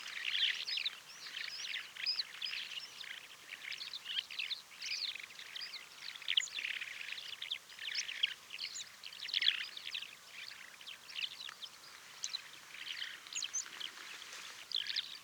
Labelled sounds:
Calandra Lark (Melanocorypha calandra)
- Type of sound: call, flight call
- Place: Arrondissement d'Arles (near Saint-Martin-de-Crau), Bouches-du-Rhone, Provence-Alpes-Côte d'Azur, France
- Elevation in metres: 20
- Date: 2022-11-13 09:00